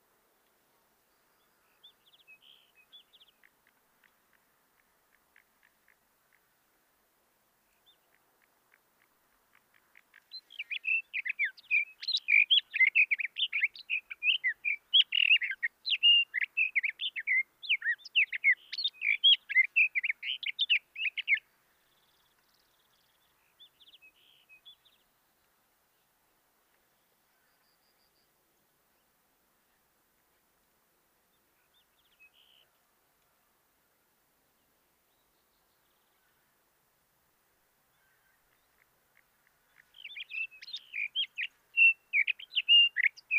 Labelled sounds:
Sage Thrasher (Oreoscoptes montanus)
- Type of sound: song